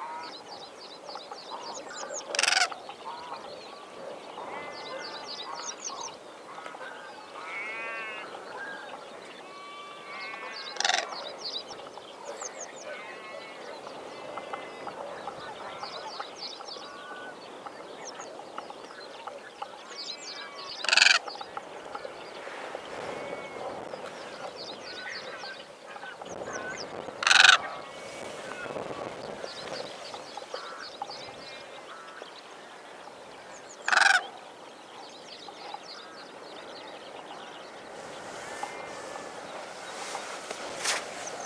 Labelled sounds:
White-naped Crane (Antigone vipio)
- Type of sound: call
- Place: Bayan Nuur, Mongolia
- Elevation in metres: 950
- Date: 2019-06-06 09:05